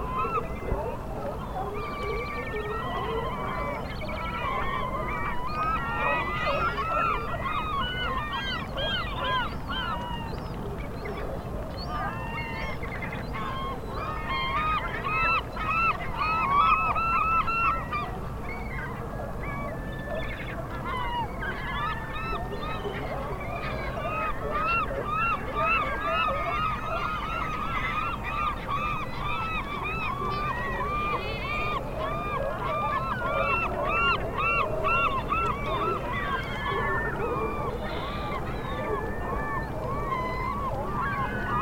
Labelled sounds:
Glaucous-winged Gull (Larus glaucescens)
- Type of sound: call